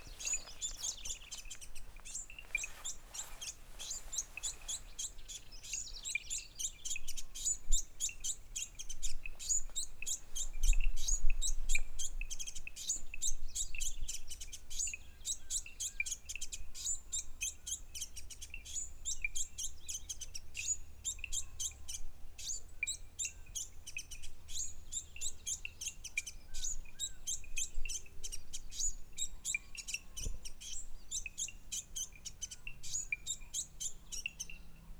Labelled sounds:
Plain-tailed Warbling Finch (Microspingus alticola)
- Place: Sucre District (near Micuypampa), Celendín, Cajamarca, Peru
- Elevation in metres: 3300
- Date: 2021-12-26 18:30